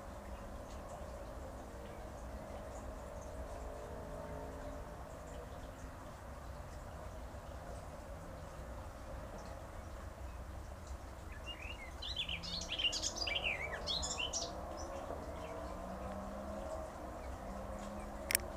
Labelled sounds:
Garden Warbler (Sylvia borin)
- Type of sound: song